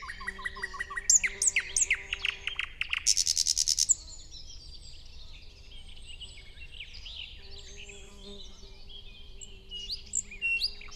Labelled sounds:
Thrush Nightingale (Luscinia luscinia)
- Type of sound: song